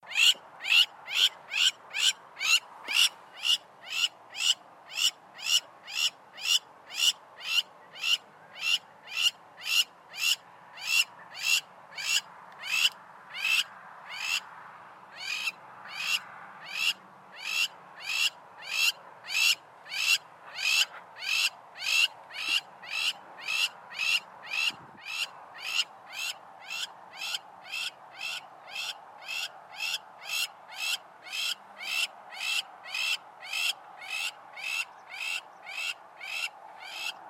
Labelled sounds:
Crowned Lapwing (Vanellus coronatus)
- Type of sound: alarm call
- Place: Grahamstown, Western District, Eastern Cape, South Africa
- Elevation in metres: 650
- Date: 2018-08-20 09:30
- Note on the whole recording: Single bird seen and heard calling from an area that had recently burnt on an old golf course. It was giving an alarm call because of my presence